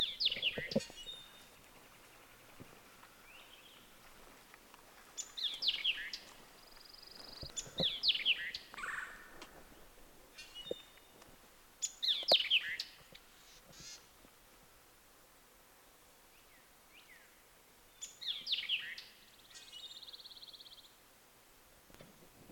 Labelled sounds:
White-eyed Vireo (Vireo griseus)
- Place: Long Pine Key, Three in one hiking trail, Everglades National Park, United States
- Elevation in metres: 0
- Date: 2023-03-29 10:00